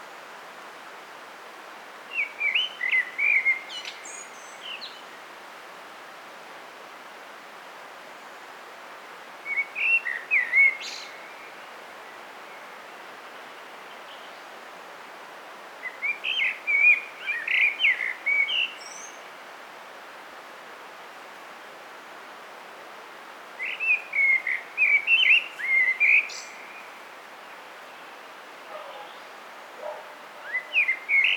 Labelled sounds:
Common Blackbird (Turdus merula)
- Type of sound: song